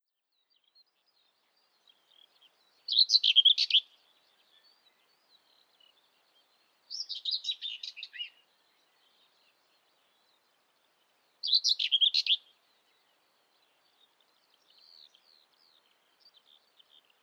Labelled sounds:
Common Whitethroat (Curruca communis)
- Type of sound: call, song
- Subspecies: communis
- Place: Puiatu, Haapsalu City, Lääne maakond, Estonia
- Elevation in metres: 10
- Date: 2021-05-16 11:00